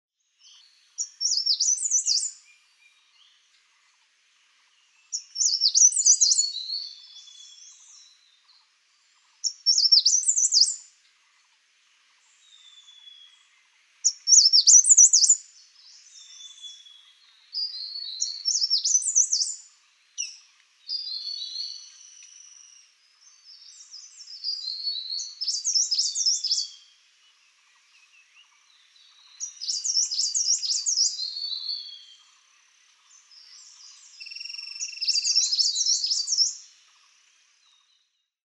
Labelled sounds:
Blyth's Leaf Warbler (Phylloscopus reguloides)
- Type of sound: song
- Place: Eagle Nest, Sessni area and lower, Arrunachal Pradesh, India
- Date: 2018-04-02 08:00